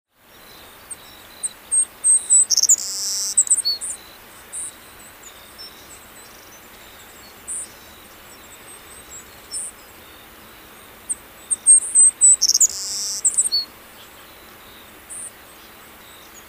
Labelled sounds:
Savannah Sparrow (Passerculus sandwichensis)
- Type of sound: begging call, song
- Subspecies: beldingi
- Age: adult, nestling
- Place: Tijuana Slough NWR, trail from south end of 5th street, Imperial Beach, California, United States
- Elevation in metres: 0
- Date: 2020-06-24 05:54
- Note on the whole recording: the buzzy call in the background I always only hear at this time of year and associated with Beldings Savannah Sparrows, I assume they're nestling Belding's Savannah Sparrows hidden in the salt marsh